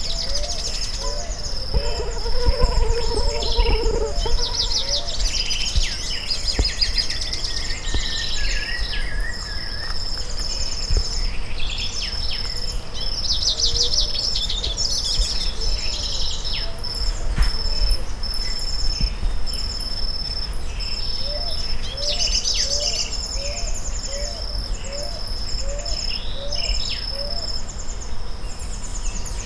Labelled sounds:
Hooded Siskin (Spinus magellanicus)